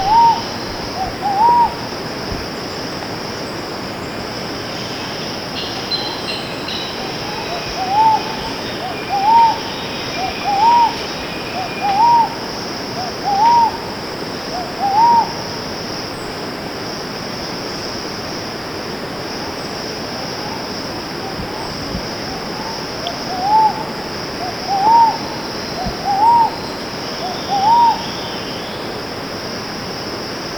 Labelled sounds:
Sultan's Cuckoo-Dove (Macropygia doreya)
- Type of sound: song
- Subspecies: albiceps
- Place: Kali Batu Putih, Halmahera, Indonesia
- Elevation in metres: 90
- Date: 1997-08-03